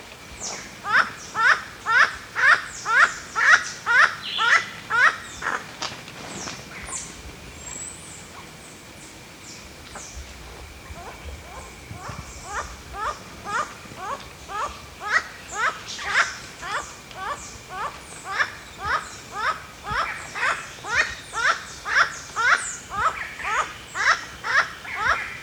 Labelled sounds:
Groove-billed Toucanet (Aulacorhynchus sulcatus)
- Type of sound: call